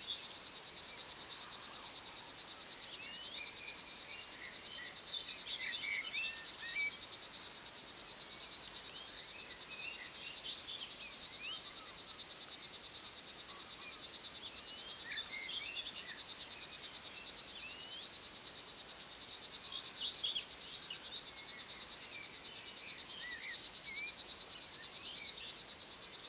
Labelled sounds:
River Warbler (Locustella fluviatilis)
- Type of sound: song